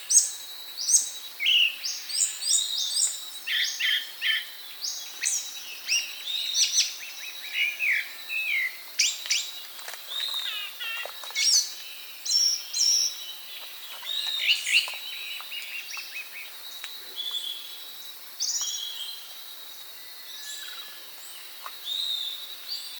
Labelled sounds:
Pale-breasted Thrush (Turdus leucomelas)
- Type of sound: song